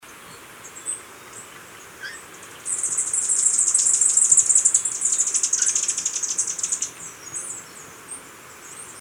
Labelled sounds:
Superciliaried Hemispingus (Thlypopsis superciliaris)
- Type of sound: duet
- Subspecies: maculifrons
- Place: Loja: above Jimbura, Ecuador
- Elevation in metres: 3000
- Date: 1992-11-11